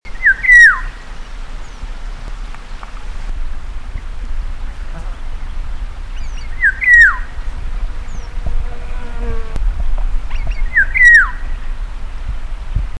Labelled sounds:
Indian Golden Oriole (Oriolus kundoo)
- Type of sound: song
- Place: near Dzhabagly village, southern Kazakhstan province, Kazakhstan
- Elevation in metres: 1200
- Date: 2008-05-18 11:00